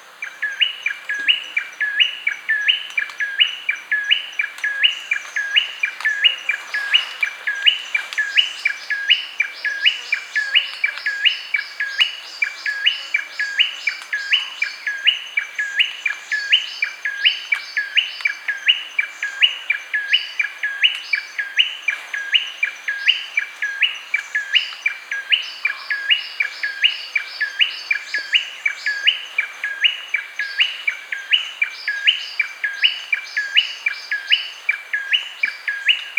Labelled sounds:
Rufous-tailed Tailorbird (Orthotomus sericeus)
- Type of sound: song